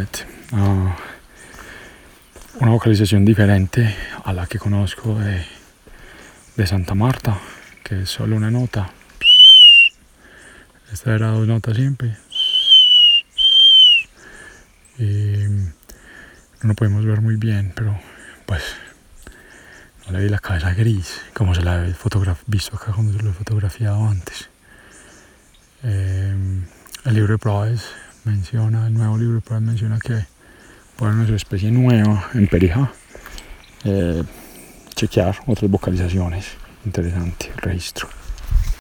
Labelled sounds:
Spectacled Tyrannulet (Zimmerius improbus)
- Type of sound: song